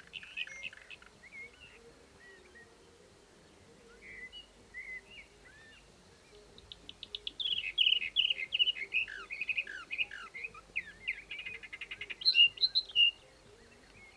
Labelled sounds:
Eastern Orphean Warbler (Curruca crassirostris)
- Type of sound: song